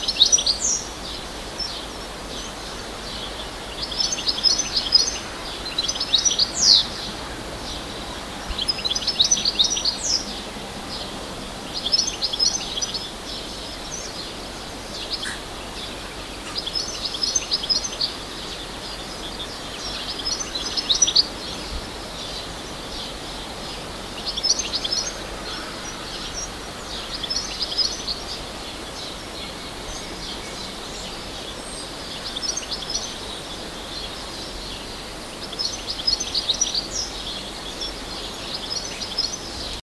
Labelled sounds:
European Goldfinch (Carduelis carduelis)
- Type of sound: song